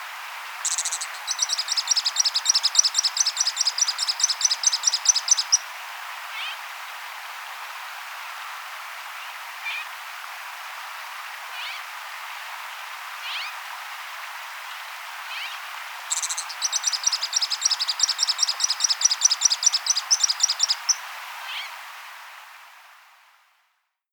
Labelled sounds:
Plain-mantled Tit-Spinetail (Leptasthenura aegithaloides)
- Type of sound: song